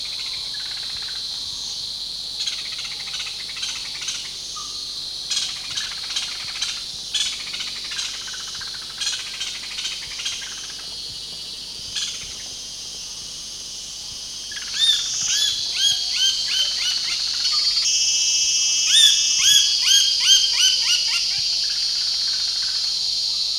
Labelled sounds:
Bay Woodpecker (Blythipicus pyrrhotis)
- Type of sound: call, long call included
- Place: Bishop trail. Fraser's Hill (Bukit Fraser), Pahang, Malaysia
- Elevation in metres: 1200
- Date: 1988-04-04 13:20